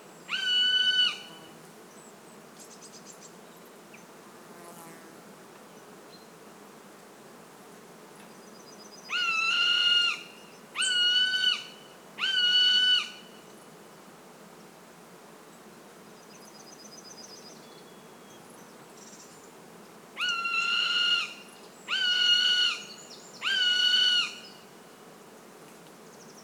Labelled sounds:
Common Buzzard (Buteo buteo)
- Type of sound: begging call